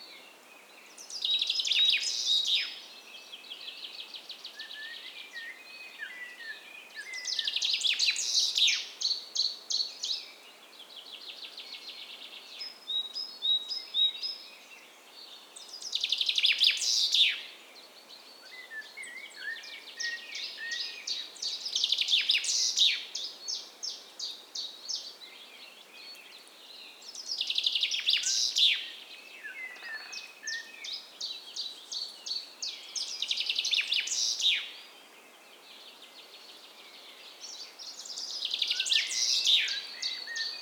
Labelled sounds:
Common Chaffinch (Fringilla coelebs)
- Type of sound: song